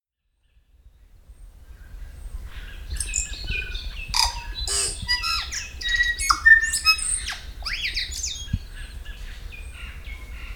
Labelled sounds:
Tui (Prosthemadera novaeseelandiae)
- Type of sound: song
- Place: Tawharanui Regional Park, Auckland, Auckland, New Zealand
- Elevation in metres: 20
- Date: 2018-09-18 10:17
- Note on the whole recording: Unfiltered